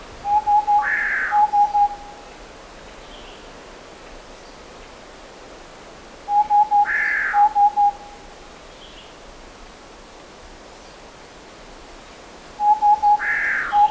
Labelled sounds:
East Coast Boubou (Laniarius sublacteus)
- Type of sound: song
- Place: Kiwengwa-Pongwe forest_Kaskazini B, Unguja North Region, Zanzibar, Tanzania
- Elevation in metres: 29
- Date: 2021-01-26 15:22